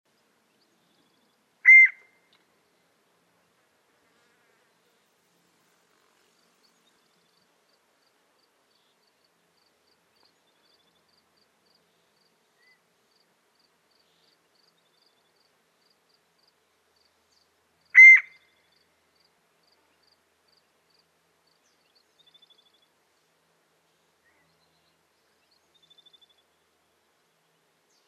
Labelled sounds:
Scaled Quail (Callipepla squamata)
- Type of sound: call, song
- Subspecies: pallida
- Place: Round Valley, Chiricahua Mountains, Cochise Co., Arizona, United States
- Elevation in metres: 1300
- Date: 2013-08-02 08:39
- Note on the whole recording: third recording of this individual; many "advertising calls", plus two "songs" after 1:28